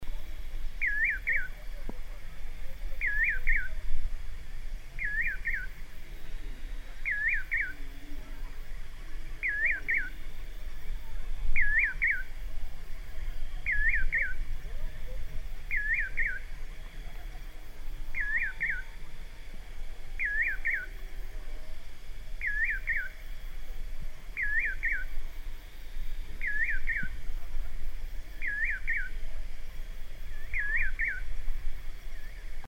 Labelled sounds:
Donaldson Smith's Nightjar (Caprimulgus donaldsoni)
- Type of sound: song
- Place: nightjars' site E of Yabelo, Ethiopia
- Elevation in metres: 1600
- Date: 2011-11-12 19:50
- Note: Various birds calling in the general area; recorded bird was approx. 100m distant